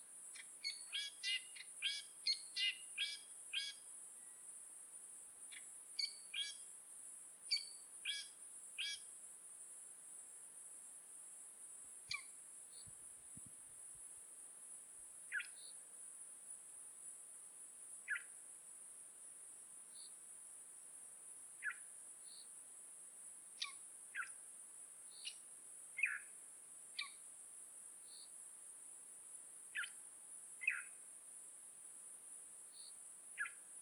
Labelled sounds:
Fork-tailed Drongo (Dicrurus adsimilis)
- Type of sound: song